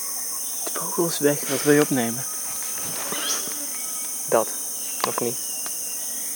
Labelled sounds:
Charlotte's Bulbul (Iole charlottae)
- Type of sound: call
- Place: Seribu Riam, Murung Raya, Central Kalimantan, Indonesia
- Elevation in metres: 850
- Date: 2014-04-16 17:00